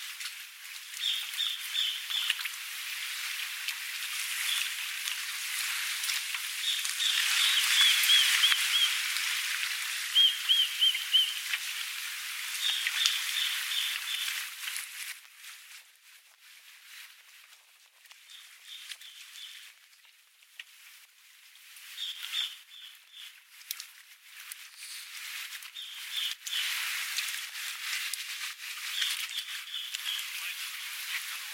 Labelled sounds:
Melanesian Kingfisher (Todiramphus tristrami)
- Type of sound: call